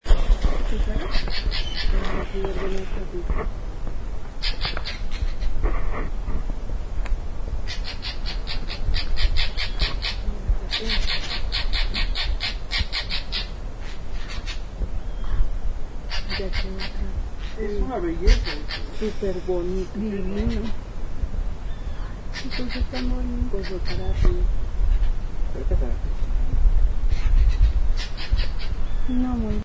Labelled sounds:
Inca Jay (Cyanocorax yncas)
- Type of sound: song
- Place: Municipio El Calvario (Meta), Colombia
- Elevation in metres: 2100
- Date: 2012-03-03 08:22